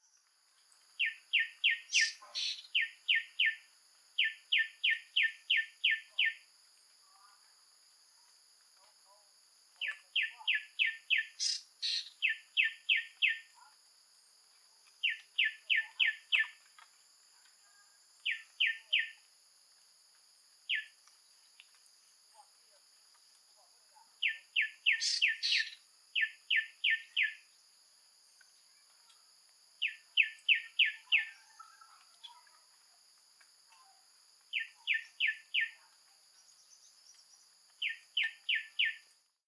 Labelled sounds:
Pin-striped Tit-Babbler (Mixornis gularis)
- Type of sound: call, song
- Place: Don Khon, Champasak, Laos
- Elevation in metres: 80
- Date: 2020-10-08 08:30